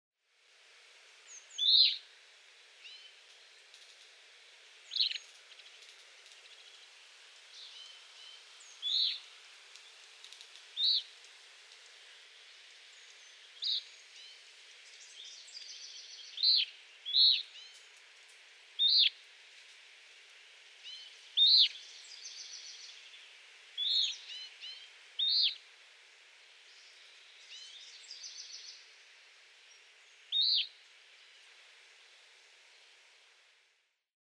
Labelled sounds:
Western Wood Pewee (Contopus sordidulus)
- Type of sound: call
- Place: Paso Picacho Campground, Cuyamaca State Park, San Diego County, California, United States
- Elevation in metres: 1500
- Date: 2011-06-08 09:19